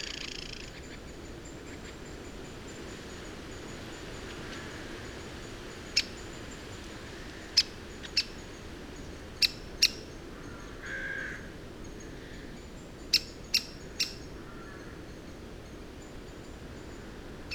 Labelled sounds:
Great Spotted Woodpecker (Dendrocopos major)